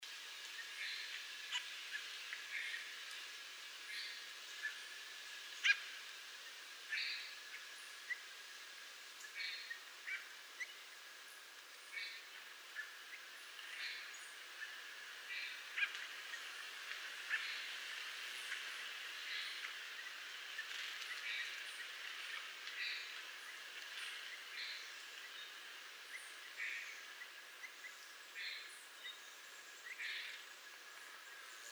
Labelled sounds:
Blue-crowned Chlorophonia (Chlorophonia occipitalis)
- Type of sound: call
- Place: Canada Honda, near El Triunfo, Chiapas, Mexico
- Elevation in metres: 1300
- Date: 2015-03-27 10:19
- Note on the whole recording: two birds clinging to trunks, foraging in mossy epiphytic growth about 15m up, giving a variety of little barks and rough notes and eventually some regular clear whistles, all rather soft, but quality improves in the second half; first of two recordings, working on a nest in the second recording at this spot